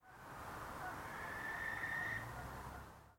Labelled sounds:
Western Barn Owl (Tyto alba)
- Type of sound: song
- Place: Zalk, Kampen, Overijssel, Netherlands
- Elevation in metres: 0
- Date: 2024-03-18 19:46